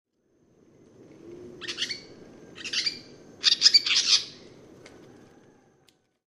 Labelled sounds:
Rarotonga Monarch (Pomarea dimidiata)
- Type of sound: call
- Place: Tengatangi, Atiu, Cook Islands, New Zealand
- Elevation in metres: 20
- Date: 2012-08-01 09:09
- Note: Same bird as XC 110963. Brown (= immature) bird foraging in coconut palm and surrounding secondary forest. Recording equipment: Telinga Pro 7 Stereo Dat Mic, Sound devices 702